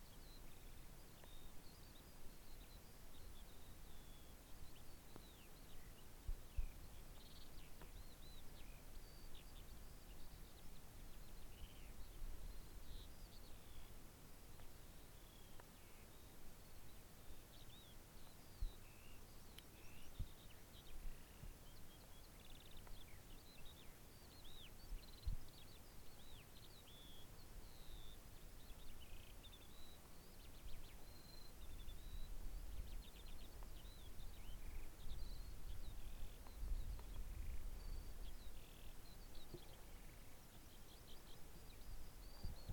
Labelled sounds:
Eurasian Skylark (Alauda arvensis)
- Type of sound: song